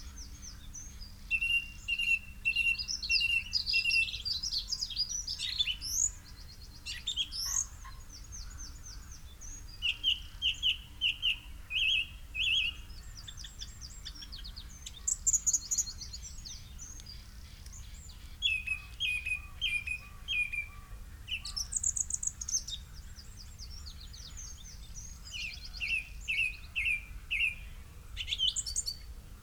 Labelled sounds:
Song Thrush (Turdus philomelos)
- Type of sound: song